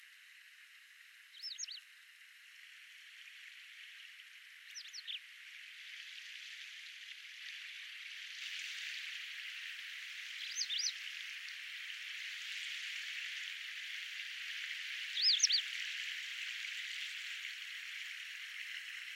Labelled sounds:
Mekong Wagtail (Motacilla samveasnae)
- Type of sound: song
- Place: Kratie, Cambodia
- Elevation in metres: 10
- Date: 2015-03-09 10:00